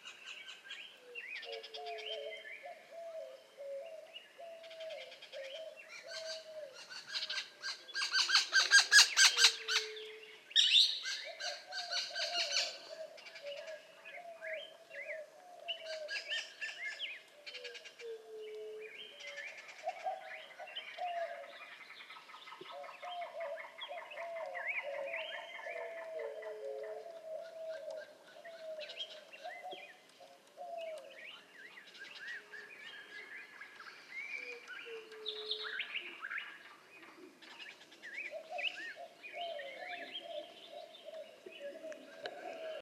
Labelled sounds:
Yellow-billed Cuckoo (Coccyzus americanus)
- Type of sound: call